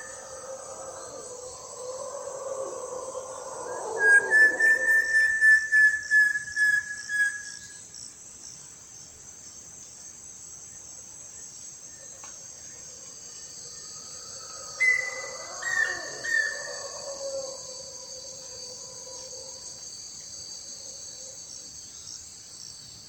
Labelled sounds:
Streak-chested Antpitta (Hylopezus perspicillatus)
- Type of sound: song